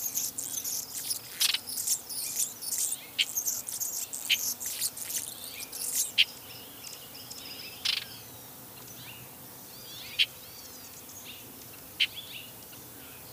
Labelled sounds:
Hooded Oriole (Icterus cucullatus)